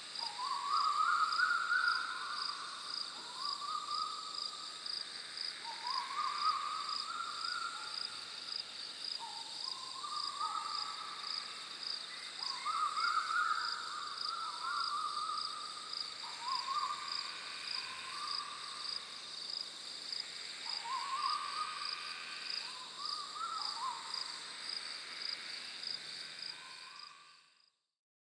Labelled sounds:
Pacific Koel (Eudynamys orientalis)